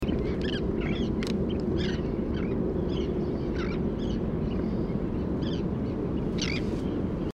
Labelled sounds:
Lesser Crested Tern (Thalasseus bengalensis)
- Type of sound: flight call
- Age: adult
- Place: Tubli, Muḥāfaẓat al-ʿĀṣimah, Bahrain
- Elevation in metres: 0
- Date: 2021-04-11 09:00